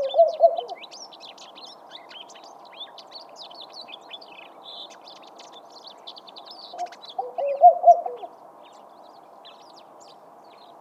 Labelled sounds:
Laughing Dove (Spilopelia senegalensis)
- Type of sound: song